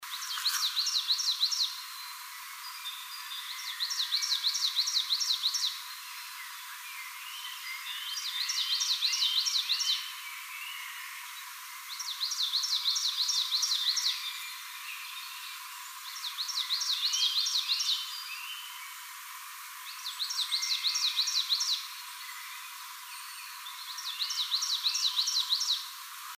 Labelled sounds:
Coal Tit (Periparus ater)
- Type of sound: song
- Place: Fürth-Zum Vogelsang, Mittelfranken, Bayern, Germany
- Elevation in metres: 360
- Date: 2017-04-04 09:00
- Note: Editing: High-pass filter, cutoff frequency 1kHz, some amplification. Equipment: iPhone 6s with internal microphone